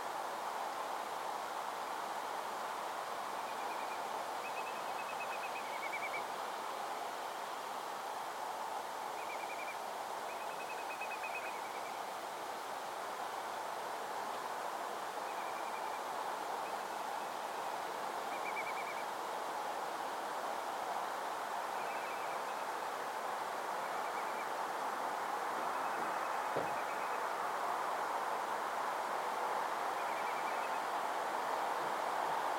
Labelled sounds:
Eurasian Whimbrel (Numenius phaeopus)